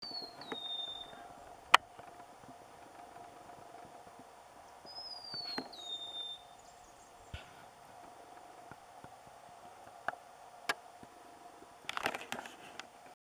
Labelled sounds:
Buff-breasted Mountain Tanager (Dubusia taeniata)
- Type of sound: call
- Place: Murillo, Tolima, Colombia
- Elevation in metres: 3000
- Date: 2014-11-18 08:00